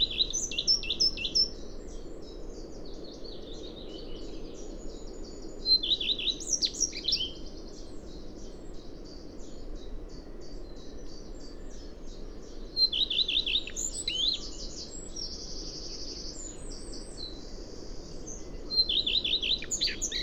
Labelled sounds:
Common Redstart (Phoenicurus phoenicurus)
- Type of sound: song